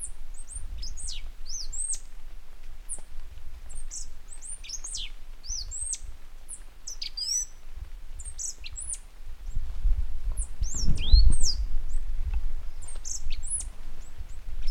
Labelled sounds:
Grey-browed Brushfinch (Arremon assimilis)